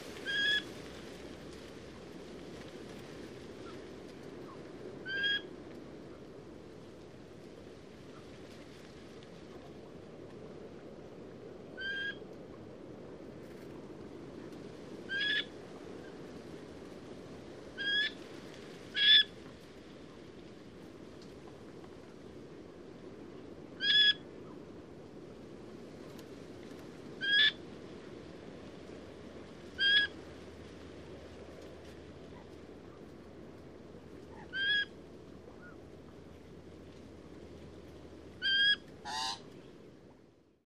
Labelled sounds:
Singing Honeyeater (Gavicalis virescens)
- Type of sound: call